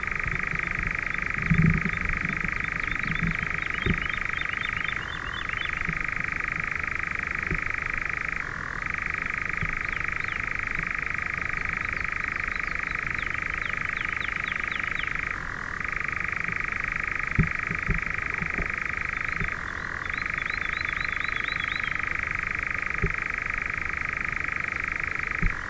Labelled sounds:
European Nightjar (Caprimulgus europaeus)
- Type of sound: song